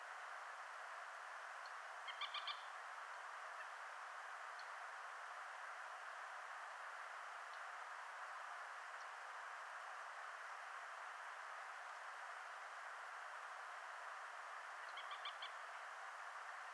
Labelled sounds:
Common Moorhen (Gallinula chloropus)
- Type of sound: nocturnal flight call
- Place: Albussac, Corrèze, Nouvelle-Aquitaine, France
- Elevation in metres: 440
- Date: 2021-02-25 05:37